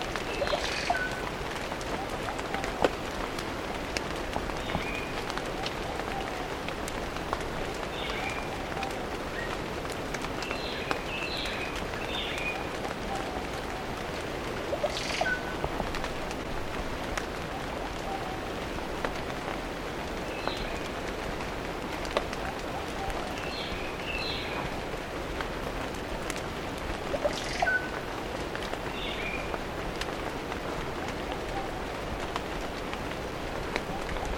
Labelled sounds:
Russet-backed Oropendola (Psarocolius angustifrons)
- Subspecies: sincipitalis
- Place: PNN Cueva de los Guácharos, Colombia
- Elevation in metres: 1810
- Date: 2000-01-11